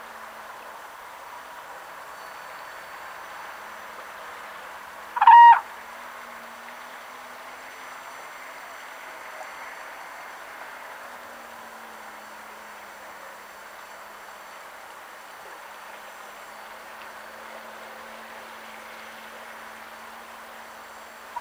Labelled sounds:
Black-necked Crane (Grus nigricollis)
- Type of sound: call